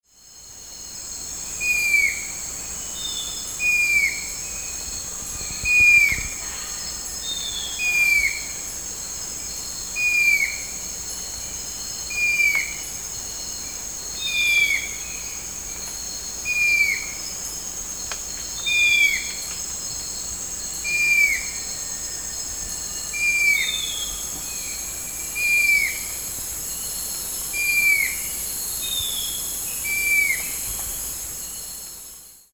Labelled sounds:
Rufous-crowned Antpitta (Pittasoma rufopileatum)
- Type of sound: song
- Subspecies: rufopileatum
- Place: Esmeraldas: Playa de Oro, foothill zone ca. 7 km E of village, Río Santiago, Ecuador
- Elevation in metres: 150
- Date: 1997-02-27